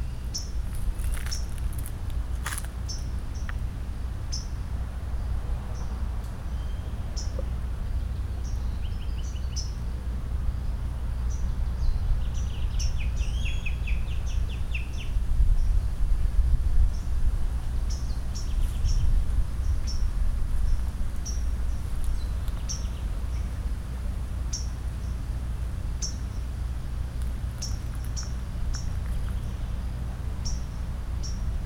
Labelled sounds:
Northern Waterthrush (Parkesia noveboracensis)
- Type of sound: song